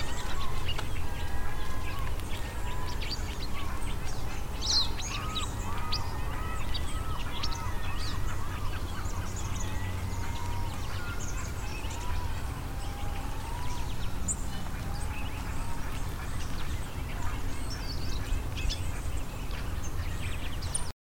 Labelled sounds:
Pine Siskin (Spinus pinus)